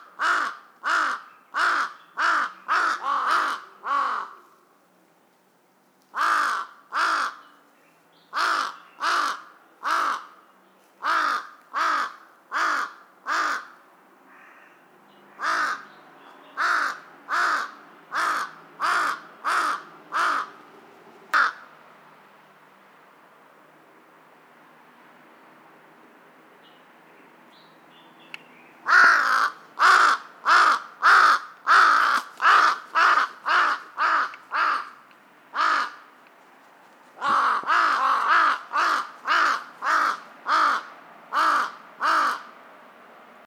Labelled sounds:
Large-billed Crow (Corvus macrorhynchos)
- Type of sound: call